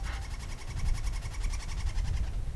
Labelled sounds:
Eurasian Three-toed Woodpecker (Picoides tridactylus)
- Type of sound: alarm call
- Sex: female
- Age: adult
- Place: Gmina Rajcza (near Rycerka Górna), Żywiec County, Silesian Voivodeship, Poland
- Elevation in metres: 1000
- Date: 2020-04-08 09:30